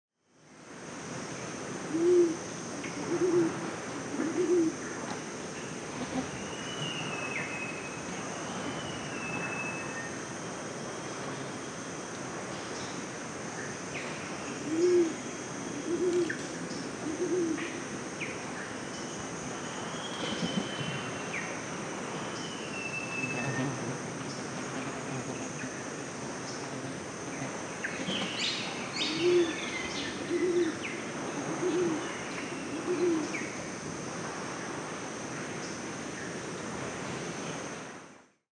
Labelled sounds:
Zoe's Imperial Pigeon (Ducula zoeae)
- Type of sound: song
- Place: near Marandan Weser, Batanta, Indonesia
- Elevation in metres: 30
- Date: 2019-08-24 08:00